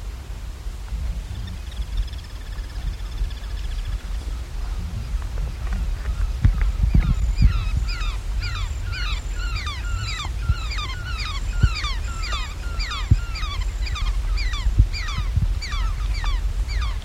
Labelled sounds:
Guira Cuckoo (Guira guira)
- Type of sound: song